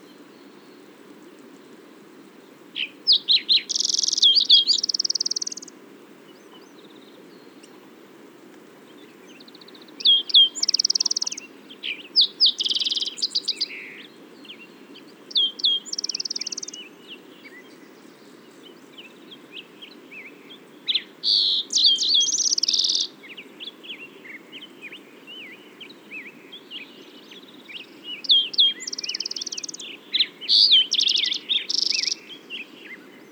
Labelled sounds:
Green-tailed Towhee (Pipilo chlorurus)
- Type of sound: song